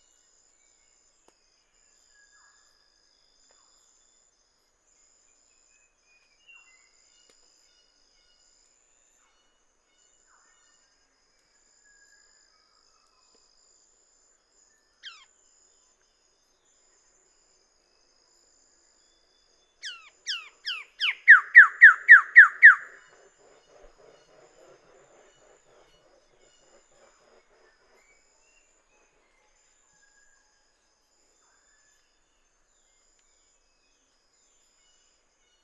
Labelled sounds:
Wilson's Bird-of-paradise (Diphyllodes respublica)
- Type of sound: call